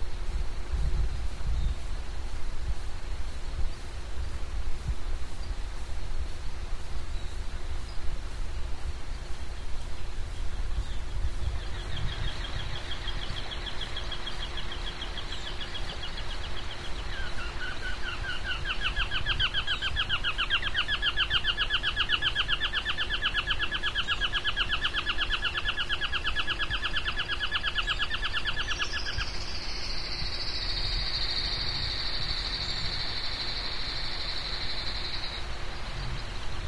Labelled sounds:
Diademed Tapaculo (Scytalopus schulenbergi)
- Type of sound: long series. alarm?